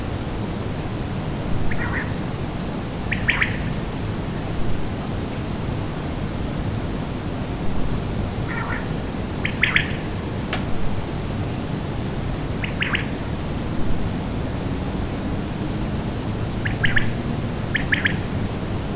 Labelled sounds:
Common Quail (Coturnix coturnix)
- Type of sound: nocturnal flight call
- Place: Amersfoort, Amersfoort, Utrecht, Netherlands
- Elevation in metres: 10
- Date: 2022-06-21 03:15